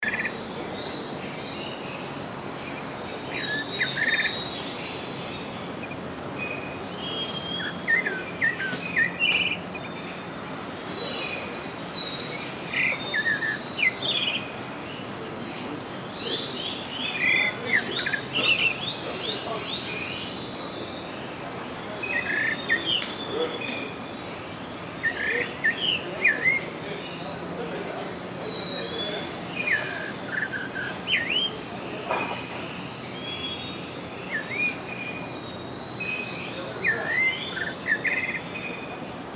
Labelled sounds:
Tropical Mockingbird (Mimus gilvus)
- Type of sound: song
- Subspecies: tolimensis
- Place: Country Inn & Suites, Panama City, Panama
- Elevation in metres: 0
- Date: 2009-01-16